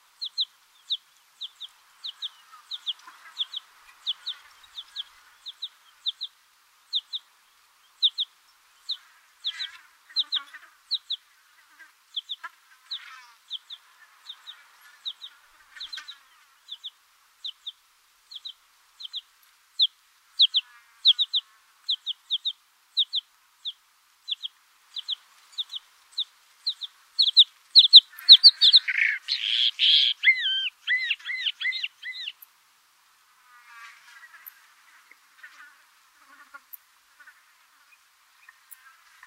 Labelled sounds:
Isabelline Wheatear (Oenanthe isabellina)
- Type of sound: song